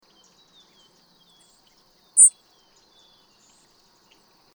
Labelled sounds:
Nelson's Sparrow (Ammospiza nelsoni)
- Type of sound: flight call
- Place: Prairie Green, Kane County, Illinois, United States
- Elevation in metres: 220
- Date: 2021-09-19 07:24
- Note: Given while perched